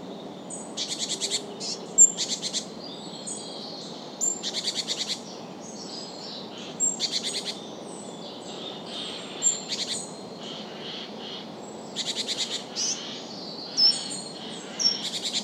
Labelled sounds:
Great Tit (Parus major)
- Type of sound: alarm call